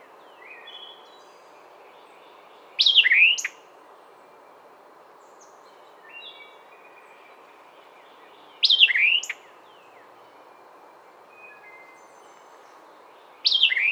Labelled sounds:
White-eyed Vireo (Vireo griseus)
- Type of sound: song